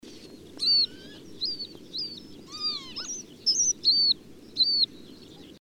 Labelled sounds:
Asian Short-toed Lark (Alaudala cheleensis)
- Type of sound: call
- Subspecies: cheleensis
- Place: Terkhiin Tsagaan Nuur, Mongolia
- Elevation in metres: 2100
- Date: 2013-06-08 16:49